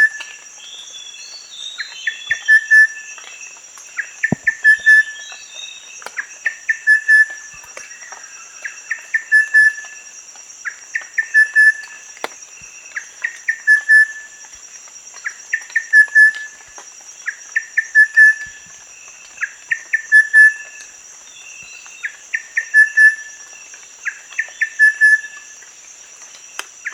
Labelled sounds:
Rufous-winged Illadopsis (Illadopsis rufescens)
- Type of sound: song